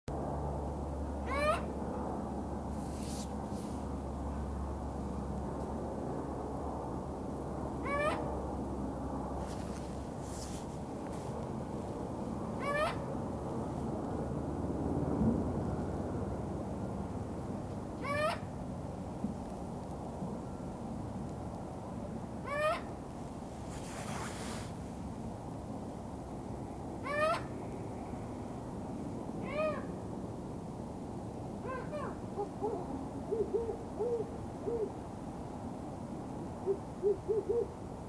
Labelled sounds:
Great Horned Owl (Bubo virginianus)
- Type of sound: call
- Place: Albuquerque, Bernalillo County, New Mexico, United States
- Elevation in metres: 1600
- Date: 2018-12-29 19:13
- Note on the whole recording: Not modified; recorded on Hi-Q MP3 Rec Android phone app; in urban backyard in 40ft pecan tree, 1940s era neighborhood with large trees, nearby park; temp 22 degrees F; 1/2" snowfall in last 24 hours